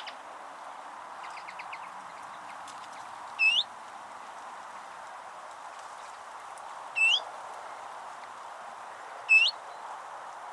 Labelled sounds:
Willow Warbler (Phylloscopus trochilus)
- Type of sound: call